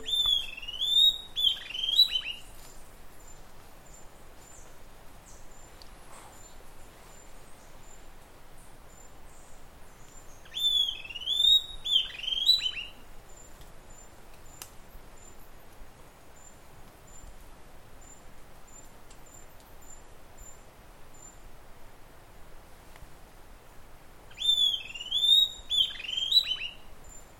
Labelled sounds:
Southern Antpipit (Corythopis delalandi)
- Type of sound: song, snaps
- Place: Green Trail, Reserva Ecológica de Guapiaçu, RJ, Brazil
- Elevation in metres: 170
- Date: 2017-03-11 08:30